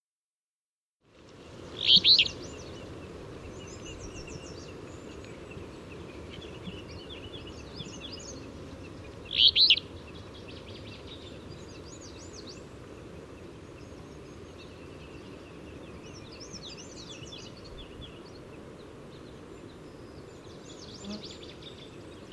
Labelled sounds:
Alder Flycatcher (Empidonax alnorum)
- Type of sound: song
- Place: Fraser-Fort George C, Fraser-Fort George, British Columbia, Canada
- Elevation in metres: 850
- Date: 2018-06-01 13:30